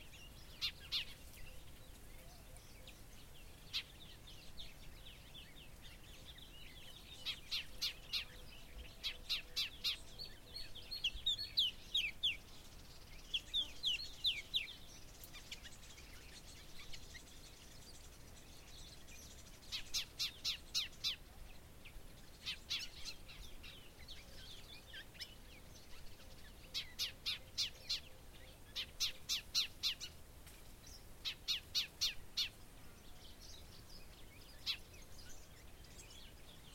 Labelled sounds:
Splendid Sunbird (Cinnyris coccinigastrus)
- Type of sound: call, song
- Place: Yamoussoukro, Lacs, Ivory Coast
- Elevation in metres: 260
- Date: 2014-12-16 13:30
- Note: A couple calling at each other and singing in duo; a female is on the foreground